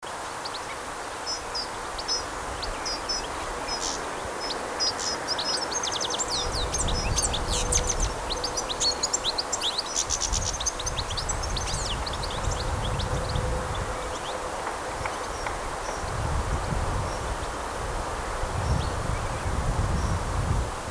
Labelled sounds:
European Goldfinch (Carduelis carduelis)
- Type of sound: male singing in flight
- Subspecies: britannica
- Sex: male
- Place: Send, Surrey, England, United Kingdom
- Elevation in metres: 20